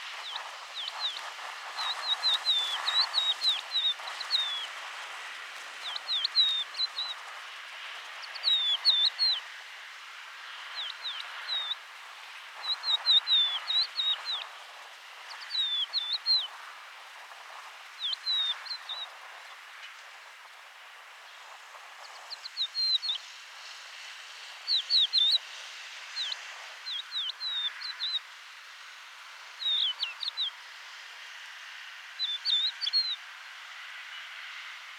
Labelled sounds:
Crested Lark (Galerida cristata)
- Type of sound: song
- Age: adult
- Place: Dahab, South Sinai Governorate, Lagoon and surrounding wasteland, Egypt
- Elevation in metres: 10
- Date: 2024-03-06 10:02
- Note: Wasteland near lagoon